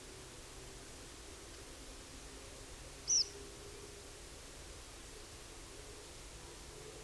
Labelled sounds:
Tree Pipit (Anthus trivialis)
- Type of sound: nocturnal flight call
- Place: Tjele, Viborg Municipality, Central Denmark Region, Denmark
- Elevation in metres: 10
- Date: 2022-08-30 03:30
- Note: One single call